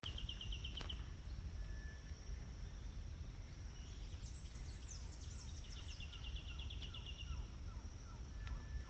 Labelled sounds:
Cinereous Tinamou (Crypturellus cinereus)
- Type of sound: song
- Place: Trilha do Patauá (near Belém), Belém, Pará, Brazil
- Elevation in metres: 10
- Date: 2022-11-30 06:30